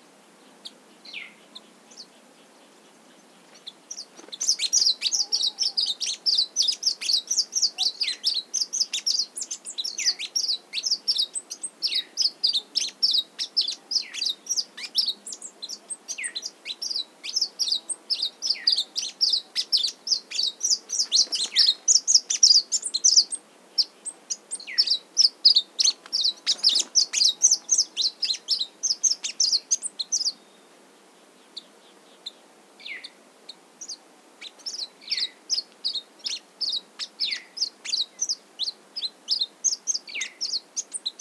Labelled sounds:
Glossy Flowerpiercer (Diglossa lafresnayii)